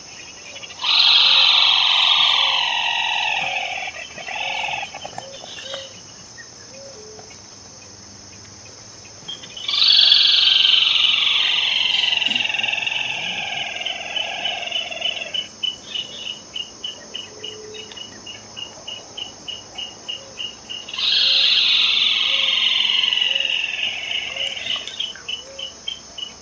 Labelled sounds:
Rufous-sided Crake (Laterallus melanophaius)
- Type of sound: song
- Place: Setor Samambaia, mata seca, perto da UFG-Agronomia, Goiânia-Goiás, Brazil
- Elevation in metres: 750
- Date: 2019-02-01 8:10